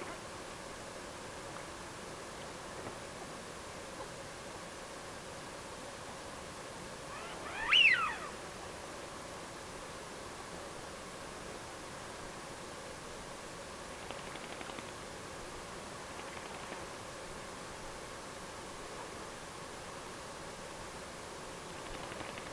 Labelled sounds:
Eurasian Wigeon (Mareca penelope)